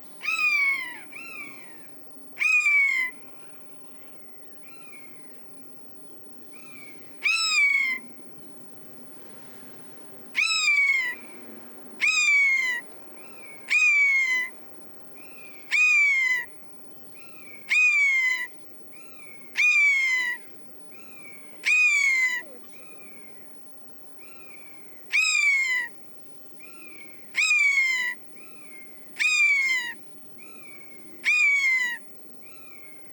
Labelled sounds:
Eurasian Jay (Garrulus glandarius)